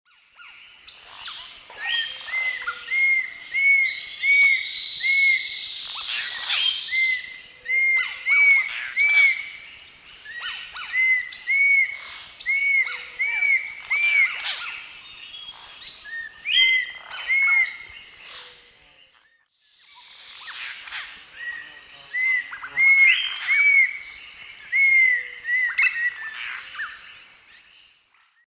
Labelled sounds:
Cinnamon Attila (Attila cinnamomeus)
- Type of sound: song
- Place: Sucumbíos: 'La Selva Jungle Lodge', n bank Río Napo, Ecuador
- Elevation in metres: 220